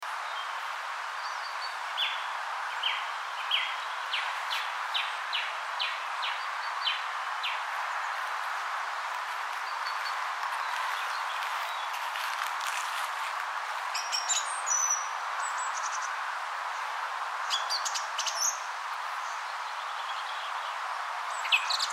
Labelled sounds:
Song Thrush (Turdus philomelos)
- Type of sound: song
- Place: Sande, Friesland, Niedersachsen, Alt-Marienhausen, Germany
- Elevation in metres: 0
- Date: 2015-03-11 17:05
- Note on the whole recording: garden, canopy of deciduous tree